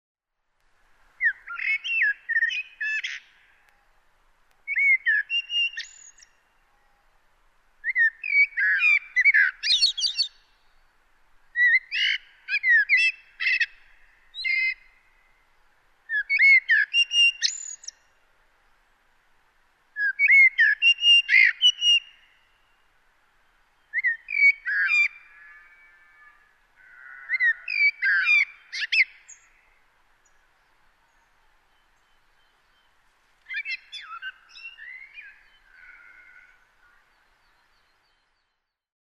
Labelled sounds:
Common Blackbird (Turdus merula)
- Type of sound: song
- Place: Jeti-Öguz area, Kyrgyzstan
- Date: 2023-05-20 17:00